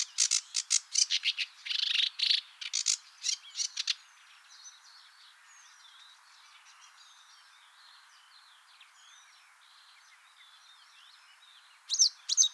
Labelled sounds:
Sedge Warbler (Acrocephalus schoenobaenus)
- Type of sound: song